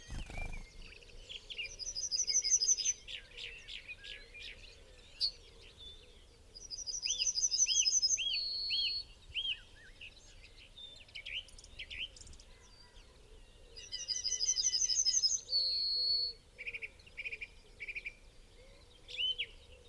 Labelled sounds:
Yellowhammer (Emberiza citrinella)
- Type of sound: song
- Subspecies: citrinella
- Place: Ryedale District, (near Helperthorpe), North Yorkshire, England, United Kingdom
- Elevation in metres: 80
- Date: 2019-06-24 04:43
- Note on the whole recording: Yellowhammer song ... not filtered ... lavalier mics clipped to bush ... background noise ... taken from extended recording